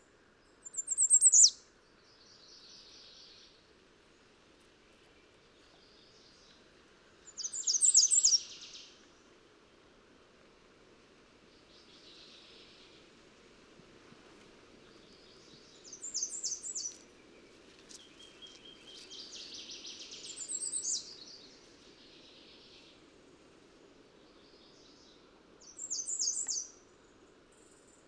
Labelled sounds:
American Redstart (Setophaga ruticilla)
- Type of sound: song